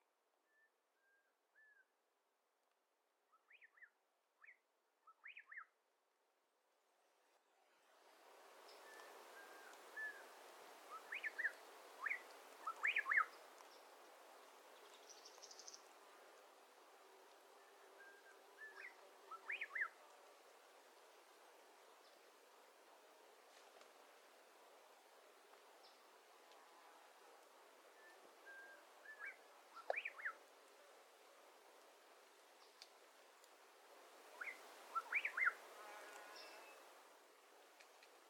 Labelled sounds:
Plain-tailed Wren (Pheugopedius euophrys)